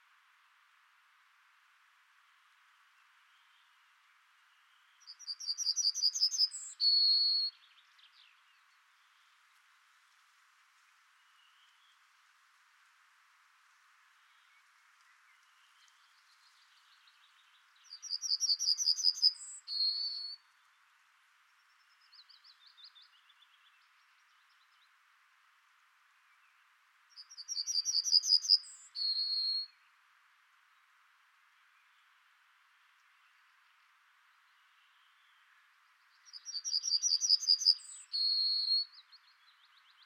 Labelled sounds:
Yellowhammer (Emberiza citrinella)
- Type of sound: song